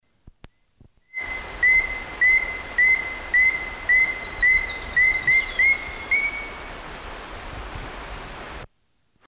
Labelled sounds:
Chestnut-naped Antpitta (Grallaria nuchalis)
- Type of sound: song
- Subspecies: ruficeps
- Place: Finca La Selva (Quebrada San Jose), sobre Toche, Cajamarca, Tolima, Colombia
- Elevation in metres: 2600
- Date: 1998-07-15 08:30
- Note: First note missing